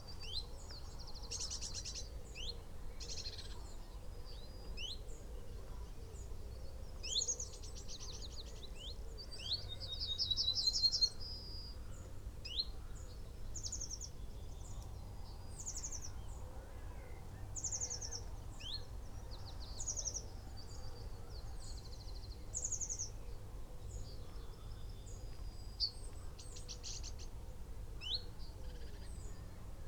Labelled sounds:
Common Chiffchaff (Phylloscopus collybita)